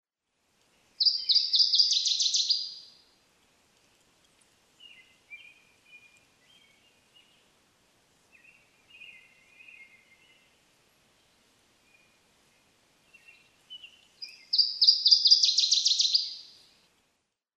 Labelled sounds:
Northern Waterthrush (Parkesia noveboracensis)
- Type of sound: song
- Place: Rondeau, ON, Canada
- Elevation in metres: 50
- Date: 2008-05-17